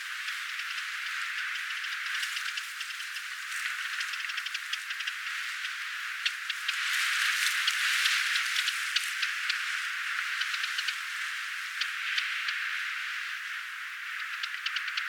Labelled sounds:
Sardinian Warbler (Curruca melanocephala)
- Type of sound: alarm call